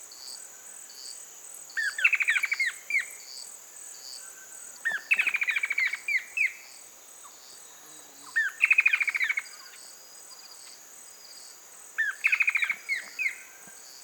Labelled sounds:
Blackish Antbird (Cercomacroides nigrescens)